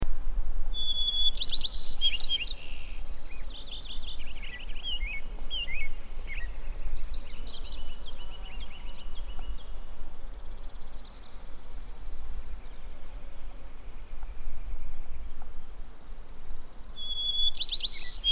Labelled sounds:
White-crowned Sparrow (Zonotrichia leucophrys)
- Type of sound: song
- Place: Calico Trailhead, San Juan NF, Dolores County, Colorado, United States
- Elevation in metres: 3100
- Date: 2016-06-29 09:05